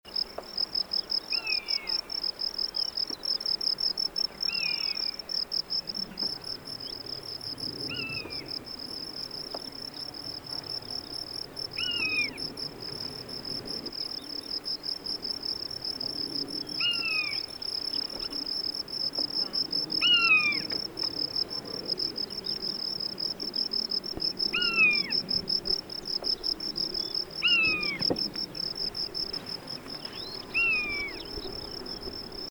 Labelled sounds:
Common Buzzard (Buteo buteo)
- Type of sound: flight call
- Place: Afonsim, Vila Pouca de Aguiar, Vila Real, Portugal
- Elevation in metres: 1100
- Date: 2016-06-01 11:30